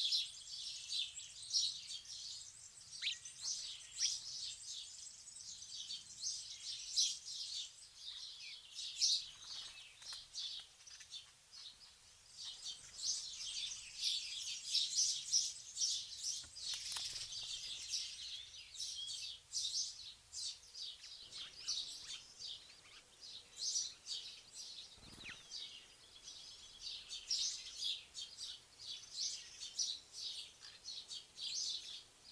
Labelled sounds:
House Sparrow (Passer domesticus)